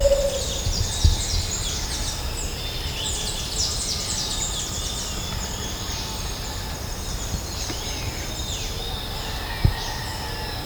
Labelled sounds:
Scaled Antpitta (Grallaria guatimalensis)
- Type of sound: call
- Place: Hotel Tinamú Birding Nature Reserve, Colombia
- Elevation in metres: 1248
- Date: 2015-01-21 06:21
- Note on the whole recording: Secundary forest and old coffee plantation